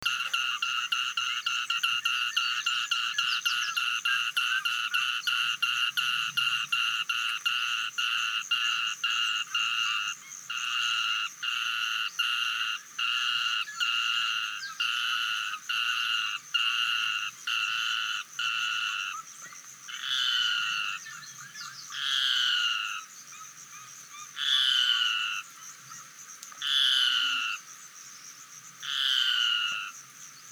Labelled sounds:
Ocellated Crake (Micropygia schomburgkii)
- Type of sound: call
- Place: Darcinópolis, Darcinópolis, Tocantins, Brazil
- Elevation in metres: 300
- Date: 2019-02-19 05:30
- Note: FCF 2649